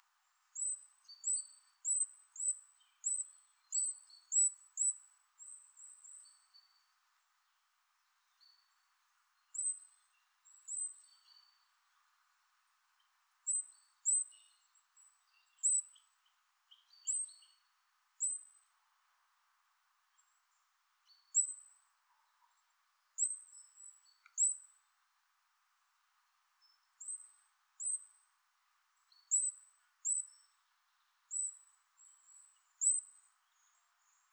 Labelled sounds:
Goldcrest (Regulus regulus)
- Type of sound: call
- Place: Vallée Sautel (near Saint-Laurent-de-Condel), Calvados, Normandy, France
- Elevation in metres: 160
- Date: 2023-10-02 09:29